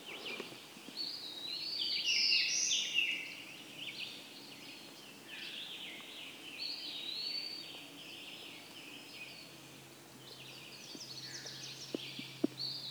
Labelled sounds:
Black-throated Blue Warbler (Setophaga caerulescens)
- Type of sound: drumming, song
- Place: Caroline (near Brooktondale), Tompkins County, New York, United States
- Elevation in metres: 460
- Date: 2020-06-14 07:30
- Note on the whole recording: Woodpecker was singing from near a hole